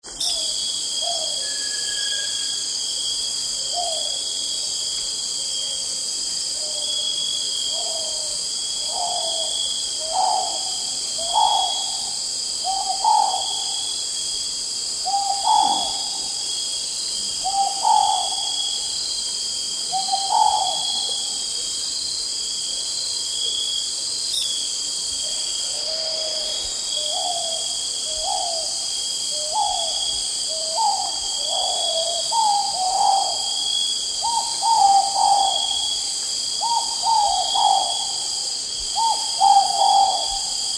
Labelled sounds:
Ochre-bellied Boobook (Ninox ochracea)
- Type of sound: call, song
- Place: Dumoga Bone National Park, Sulawesi, Indonesia
- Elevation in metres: 1300
- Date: 1989-07-20 21:00